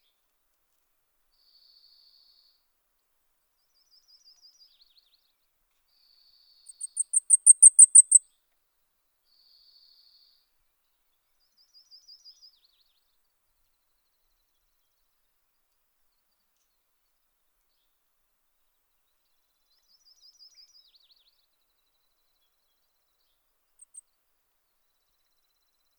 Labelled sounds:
Blackpoll Warbler (Setophaga striata)
- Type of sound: song